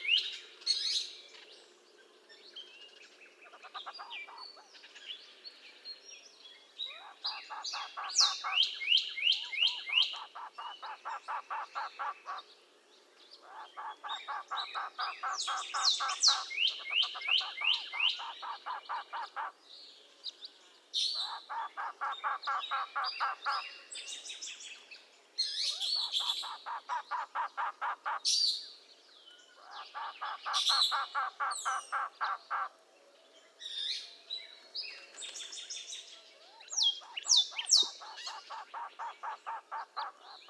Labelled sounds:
Elegant Trogon (Trogon elegans)